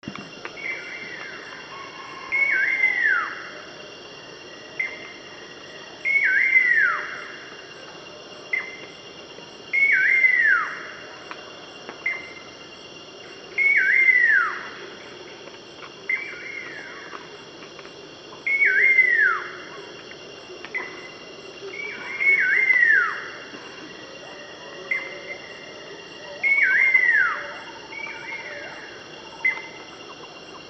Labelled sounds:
Great Eared Nightjar (Lyncornis macrotis)
- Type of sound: song
- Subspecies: cerviniceps
- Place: Cát Tiên National Park, Tân Phú, Dong Nai, Vietnam
- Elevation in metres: 140
- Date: 2017-02-05 05:37